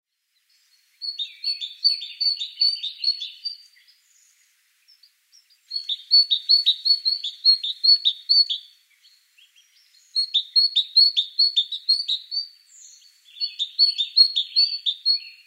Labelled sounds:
Great Tit (Parus major)
- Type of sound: song
- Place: Clingendael Sterrebos e.o, Wassenaar, ZH, Netherlands
- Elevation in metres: 1
- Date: 2014-01-25 08:25